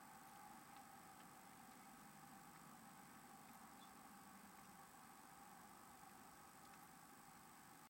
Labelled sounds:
Ortolan Bunting (Emberiza hortulana)
- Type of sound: flight call, nocturnal flight call
- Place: Lelystad, Flevoland, Netherlands
- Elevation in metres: 0
- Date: 2018-09-07 22:00
- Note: noctural flight call